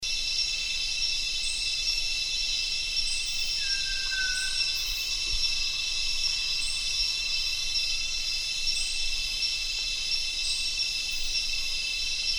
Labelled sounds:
Blyth's Frogmouth (Batrachostomus affinis)
- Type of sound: call
- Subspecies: affinis
- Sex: male
- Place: Ulu Mudah, Kedah (nr Earth Lodge), Malaysia
- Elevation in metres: 125
- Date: 2011-11-13 04:50
- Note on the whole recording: not seen. Calling in the clearing at the Eco Lodge. Same bird as XC95966